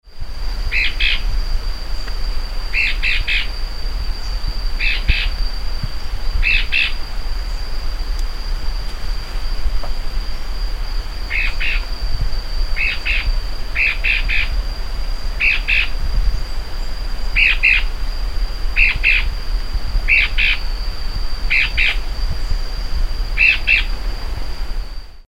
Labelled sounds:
Parker's Antbird (Cercomacroides parkeri)
- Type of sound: call
- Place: RNA Arrierito Antioqueño, Anorí, Antioquia, Colombia
- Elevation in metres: 1400
- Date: 2010-01-28 9:10
- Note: Not seen well; 2 birds